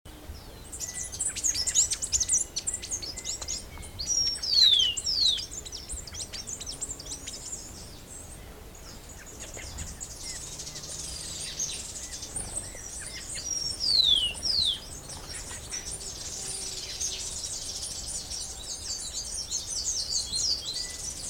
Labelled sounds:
Blue-backed Conebill (Conirostrum sitticolor)